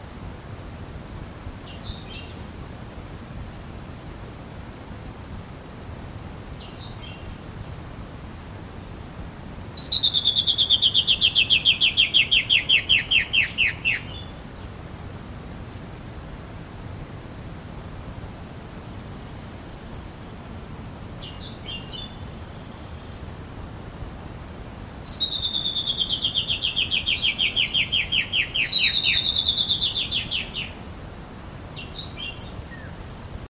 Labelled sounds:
White-bellied Antbird (Myrmeciza longipes)
- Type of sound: pair singing